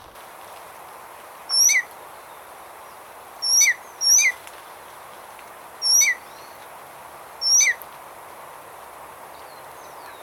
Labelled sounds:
Great Thrush (Turdus fuscater)
- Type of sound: call
- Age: adult
- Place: Sendero Termas de Papallacta, Quijos, Napo, Ecuador
- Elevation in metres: 3300
- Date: 2021-12-12 17:30
- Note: About 8m away in elfin forest